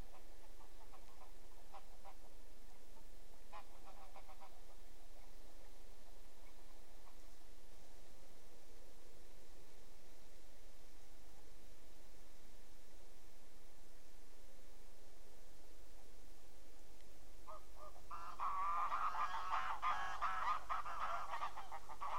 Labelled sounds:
Greylag Goose (Anser anser)
- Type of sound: call